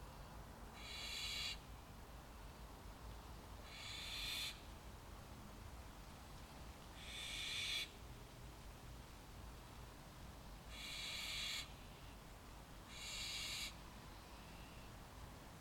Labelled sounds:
Western Barn Owl (Tyto alba)